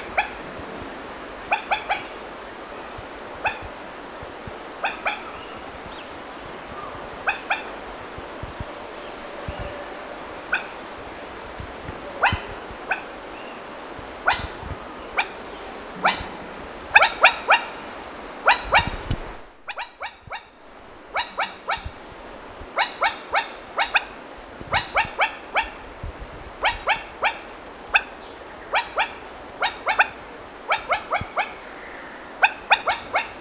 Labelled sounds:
Black-throated Huet-huet (Pteroptochos tarnii)
- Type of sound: call